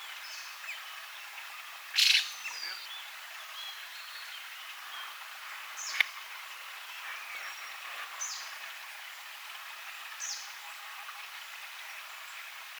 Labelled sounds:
Wayanad Laughingthrush (Pterorhinus delesserti)